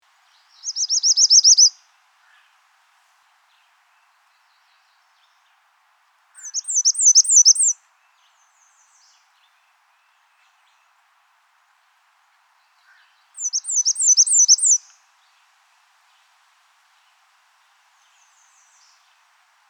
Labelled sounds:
American Redstart (Setophaga ruticilla)
- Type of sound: song
- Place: Rush, Buffalo National River, Searcy Co., Arkansas, United States
- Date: 2009-04-26 15:00
- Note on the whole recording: two song types in this cut